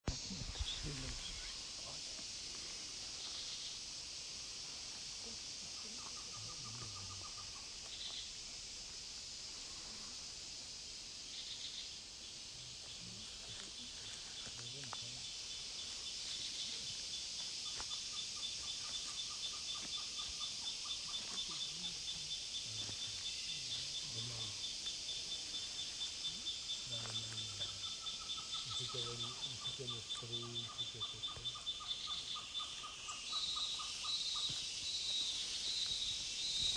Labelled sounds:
Baird's Trogon (Trogon bairdii)
- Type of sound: song
- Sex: male
- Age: adult
- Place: El Chorogo, Puerto Armuelles, Chiriquí, Panama
- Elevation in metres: 550
- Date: 2019-03-20 10:00